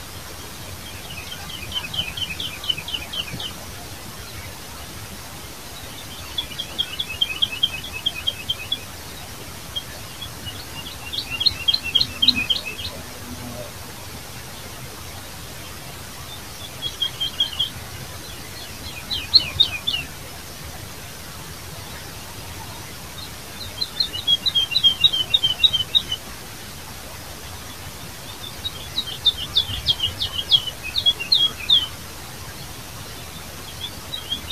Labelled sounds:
Woodlark (Lullula arborea)
- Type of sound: song